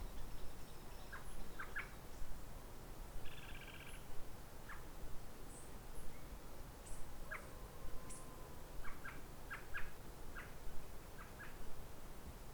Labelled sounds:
Great Thrush (Turdus fuscater)
- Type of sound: call
- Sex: male
- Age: adult
- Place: Reserva Guaquira, Vereda Pueblo Nuevo, Ubaque, Cundinamarca, Colombia
- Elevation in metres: 2800
- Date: 2020-01-06 07:30
- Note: Male heard on forest edge of high andean forest, call, maybe alarm call, however I di not see any other male close?